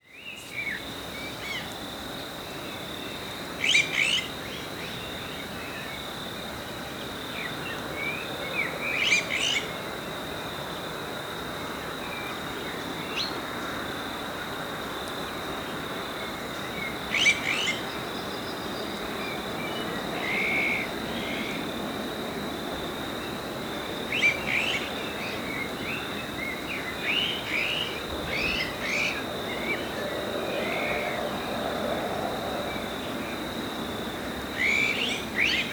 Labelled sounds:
Iberian Magpie (Cyanopica cooki)
- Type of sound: call, flight call
- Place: Ribeira da Assêca - Ponte São Domingos, Tavira, Faro, Portugal
- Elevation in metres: 10
- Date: 2022-03-16 17:32